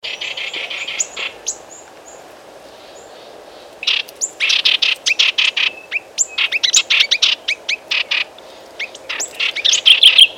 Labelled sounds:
Miombo Tit (Melaniparus griseiventris)
- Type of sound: call
- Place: Gosho Park, Marondera, Zimbabwe
- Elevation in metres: 1700
- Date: 2018-05-30 11:30